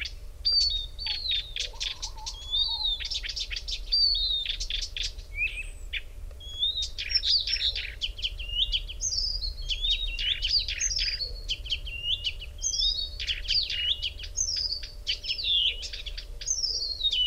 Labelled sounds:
Blyth's Reed Warbler (Acrocephalus dumetorum)